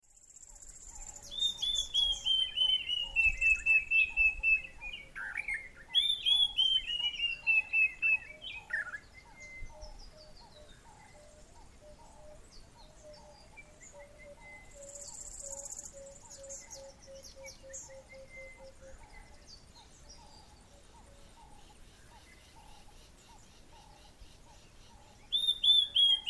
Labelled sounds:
Spotted Palm Thrush (Cichladusa guttata)
- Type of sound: song
- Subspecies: intercalans
- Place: Kingolwira, Morogoro, Tanzania
- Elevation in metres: 500
- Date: 2010-02-14 07:40